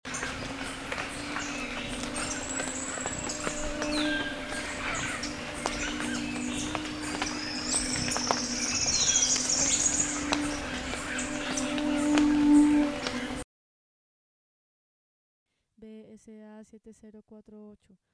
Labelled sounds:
Three-striped Warbler (Basileuterus tristriatus)
- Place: PNN Cueva de los Guácharos, Colombia
- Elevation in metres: 1810
- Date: 2001-01-11